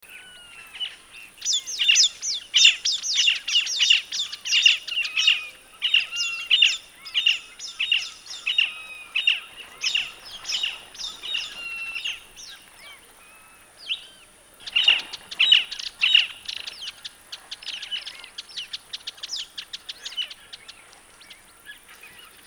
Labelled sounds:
Banded Quail (Philortyx fasciatus)
- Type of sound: call
- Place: Paso del Zarco Road, Colima, Mexico
- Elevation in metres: 480
- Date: 2015-05-30 19:10
- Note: various calls from some of the same covey as in XC255913